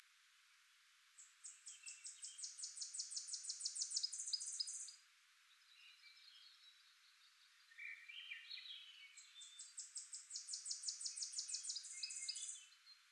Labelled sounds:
Tennessee Warbler (Leiothlypis peregrina)
- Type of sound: song
- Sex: male
- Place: Haines Junction, Yukon, Canada
- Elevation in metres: 750
- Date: 2021-06-29 08:45